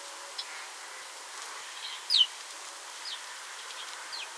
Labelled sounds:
Common Reed Bunting (Emberiza schoeniclus)
- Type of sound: "tslew" call, call
- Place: Buc, Yvelines, Île-de-France, France
- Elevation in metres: 150
- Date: 2019-08-30 07:00